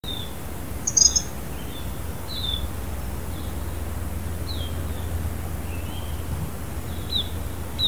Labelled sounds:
African Dusky Flycatcher (Muscicapa adusta)
- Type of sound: call
- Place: Kastanjeberg, Stellenbosch, Cape Winelands, Western Cape, South Africa
- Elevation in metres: 260
- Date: 2016-01-12 08:00